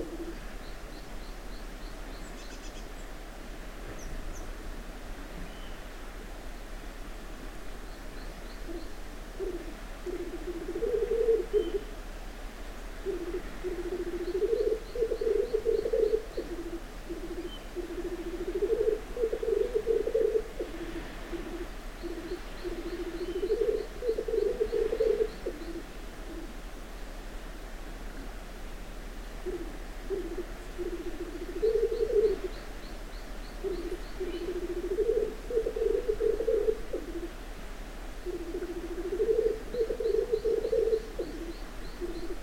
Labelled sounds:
Black Grouse (Lyrurus tetrix)